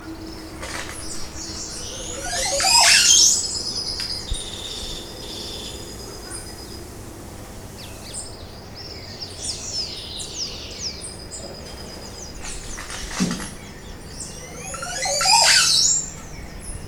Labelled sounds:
Montezuma Oropendola (Psarocolius montezuma)
- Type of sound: song
- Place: Costa Rica CATIE campus, Turrialba, Costa Rica
- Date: 2010-03-11 05:15